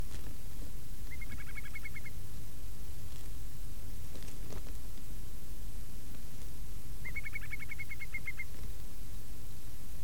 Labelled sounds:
Eurasian Whimbrel (Numenius phaeopus)
- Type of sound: flight call, nocturnal flight call
- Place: Great Britain (near Hunmanby), North Yorkshire, England, United Kingdom
- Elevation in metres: 60
- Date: 2020-05-09 23:41